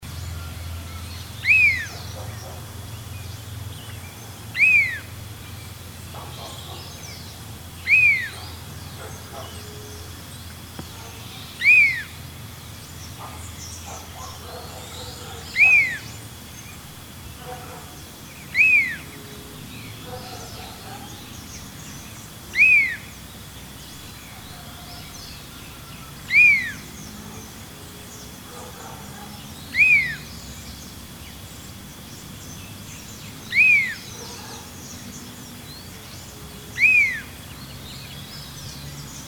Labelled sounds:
Large Elaenia (Elaenia spectabilis)
- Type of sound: call
- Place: Salta: Vaqueros, 12 km N Salta, Argentina
- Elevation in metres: 1300
- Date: 2012-11-04 09:15
- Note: Perched conspicuously 10 m up in large tree. Large